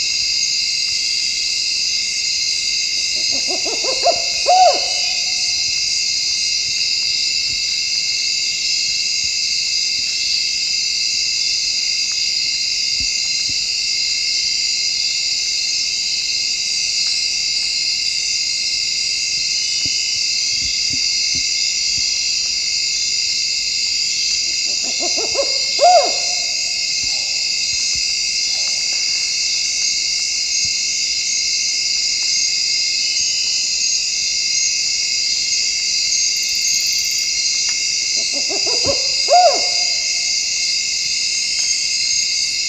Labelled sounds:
Black-and-white Owl (Strix nigrolineata)
- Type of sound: song
- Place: Pipeline Road, Soberania National Park, Panama
- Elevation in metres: 70
- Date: 2022-03-09 21:41